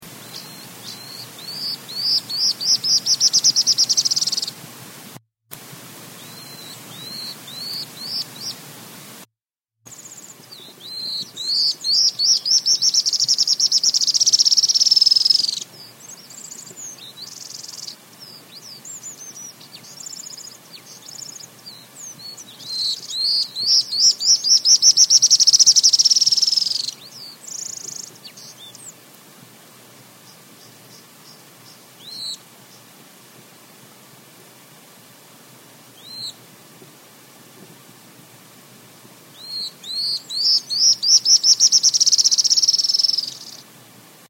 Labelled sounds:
Line-fronted Canastero (Asthenes urubambensis)
- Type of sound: call, song
- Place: Chulina, La Paz, Bolivia
- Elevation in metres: 3300
- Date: 1998-08-31 08:30
- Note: The first two songs were used for playback, whereafter the remainder was recorded. All same bird